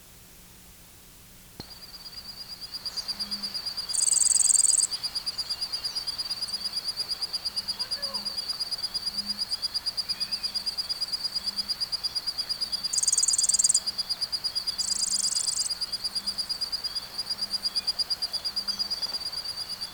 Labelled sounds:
Yellow-faced Grassquit (Tiaris olivaceus)
- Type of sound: song
- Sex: male
- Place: Bremen-Cuchillas, Vereda Cruces, Filandia, Quindío, Colombia
- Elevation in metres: 1890
- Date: 2009-04-08 10:35
- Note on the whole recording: OHM058B0959